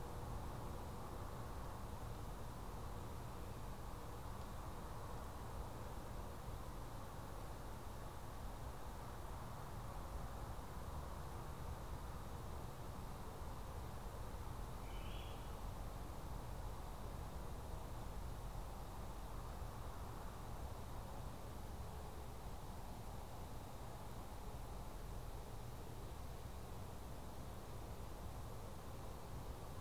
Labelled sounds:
Great Horned Owl (Bubo virginianus)